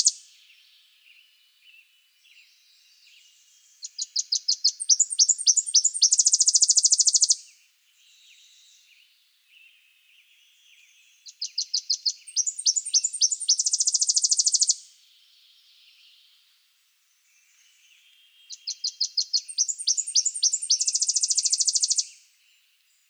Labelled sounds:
Tennessee Warbler (Leiothlypis peregrina)
- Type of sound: song